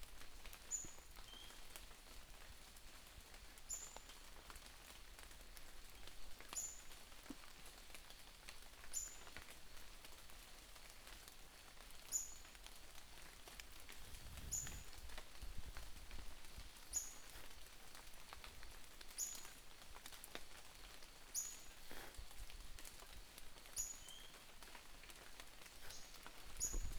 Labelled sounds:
Yellow-olive Flatbill (Tolmomyias sulphurescens)
- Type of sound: call
- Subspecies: aequatorialis
- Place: sendero Bola de Oro, PN Machalilla, Manabí, Ecuador
- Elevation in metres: 240
- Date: 2021-12-16 08:30